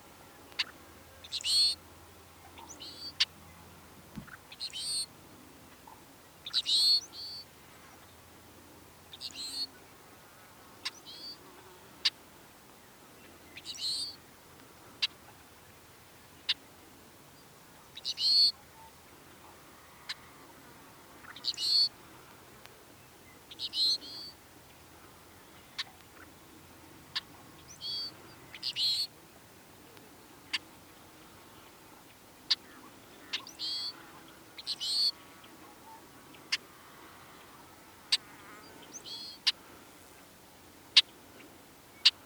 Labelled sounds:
Brewer's Blackbird (Euphagus cyanocephalus)